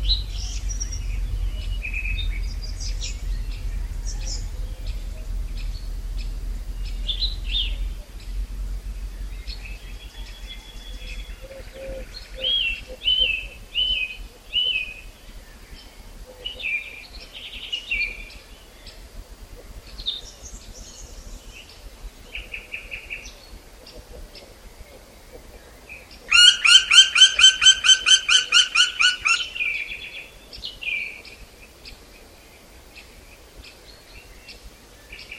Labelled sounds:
Black Woodpecker (Dryocopus martius)
- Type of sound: song